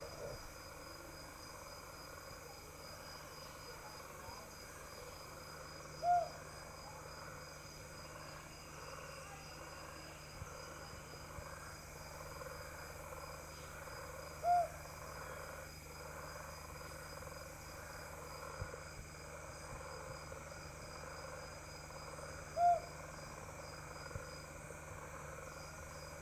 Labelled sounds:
Pemba Scops Owl (Otus pembaensis)
- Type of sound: song
- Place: Wete, Pemba North, Tanzania
- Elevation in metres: 20
- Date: 2012-08-06 21:00